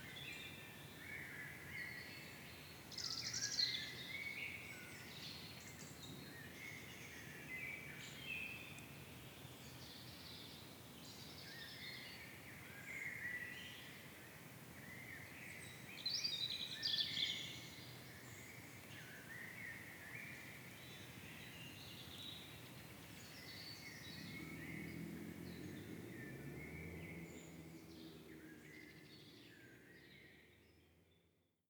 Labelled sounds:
European Robin (Erithacus rubecula)
- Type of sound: song